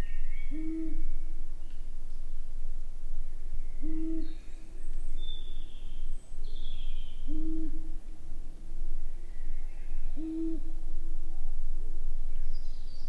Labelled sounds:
Long-eared Owl (Asio otus)
- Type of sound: song